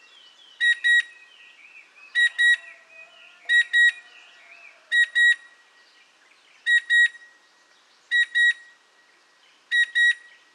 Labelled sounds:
Chestnut-winged Cuckoo (Clamator coromandus)